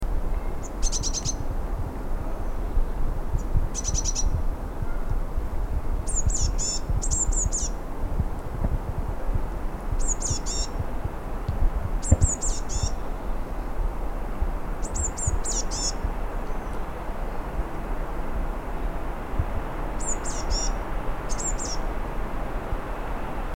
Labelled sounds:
Eurasian Blue Tit (Cyanistes caeruleus)
- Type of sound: call
- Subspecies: caeruleus
- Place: Norg, De Norgerberg (near Norg), Noordenveld, Drenthe, Netherlands
- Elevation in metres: 20
- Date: 2020-03-21 16:30